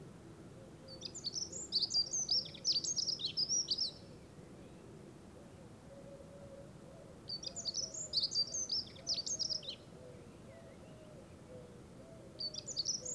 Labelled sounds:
Dunnock (Prunella modularis)
- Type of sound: song
- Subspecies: modularis
- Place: IJsselstein, IJsselstein, Utrecht, Netherlands
- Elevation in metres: 0
- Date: 2020-05-20 08:12